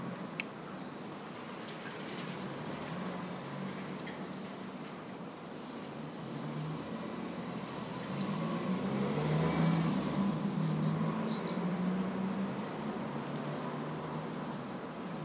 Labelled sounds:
Common Swift (Apus apus)
- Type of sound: call
- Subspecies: apus
- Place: Norwich, Norfolk, England, United Kingdom
- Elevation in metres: 10
- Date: 2017-07-04 19:30
- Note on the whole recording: Groups of up to ten birds calling around their nest-sites on a sunny evening. At this stage, birds in this loose colony either had eggs in late incubation stage or in some cases probably very recently hatched young